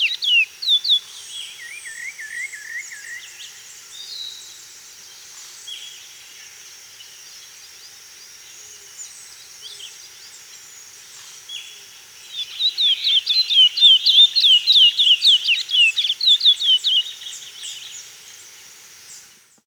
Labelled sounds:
Chestnut-bellied Seed Finch (Sporophila angolensis)
- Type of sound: song